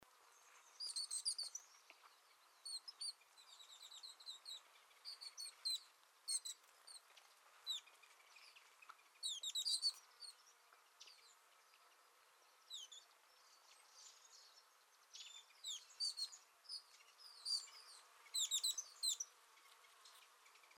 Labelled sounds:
Reunion Grey White-eye (Zosterops borbonicus)
- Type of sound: call
- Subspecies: borbonicus
- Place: Roche Ecrite trail, Reunion NP, France
- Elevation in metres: 1400
- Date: 2007-11-13 10:30
- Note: calls of group